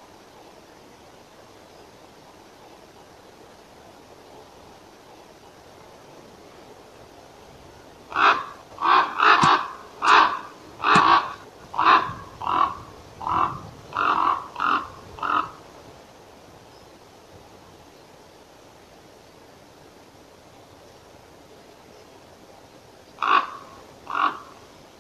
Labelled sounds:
Northern Raven (Corvus corax)
- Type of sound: call